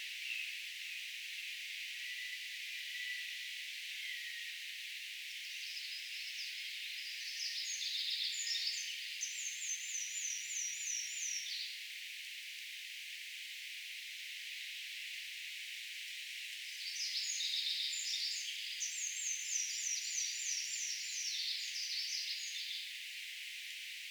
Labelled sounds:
Olive-backed Pipit (Anthus hodgsoni)
- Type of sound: song